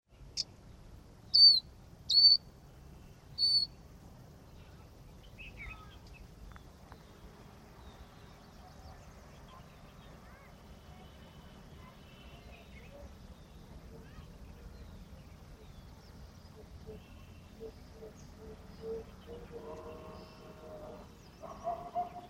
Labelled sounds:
Aberrant Bush Warbler (Horornis flavolivaceus)
- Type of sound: call
- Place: Chaafi, Nainital, Uttarakhand, India
- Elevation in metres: 1300
- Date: 2016-12-01 08:50